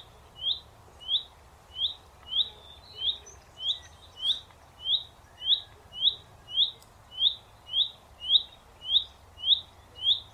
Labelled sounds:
Common Redstart (Phoenicurus phoenicurus)